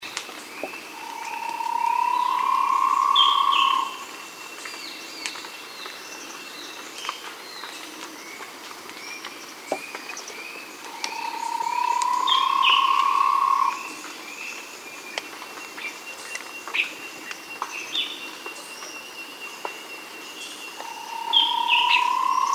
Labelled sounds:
White-breasted Tapaculo (Eleoscytalopus indigoticus)
- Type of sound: song
- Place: Boa Nova, BA - wet forest, Brazil
- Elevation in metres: 700
- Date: 1999-05-12 06:10
- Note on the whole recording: humid forest - same individual as recorded in XC253044